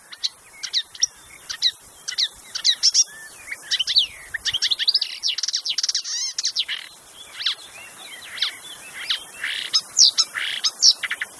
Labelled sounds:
Marsh Warbler (Acrocephalus palustris)
- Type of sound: song